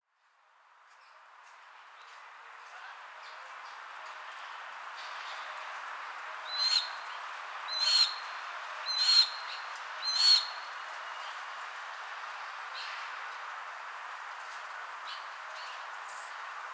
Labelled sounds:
Harris's Hawk (Parabuteo unicinctus)
- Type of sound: call
- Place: Parque San Borja, Santiago, Región Metropolitana, Chile
- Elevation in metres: 550
- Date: 2021-06-27 15:30
- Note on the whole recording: ZOOM0006_Tr1 - Peuco Inmaduros 2.wav